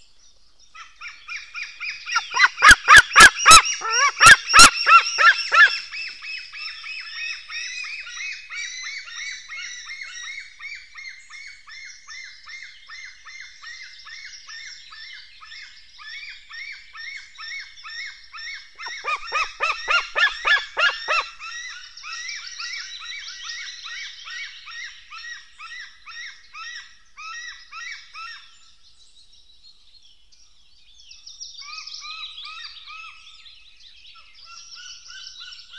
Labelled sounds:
White-tailed Eagle (Haliaeetus albicilla)
- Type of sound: begging call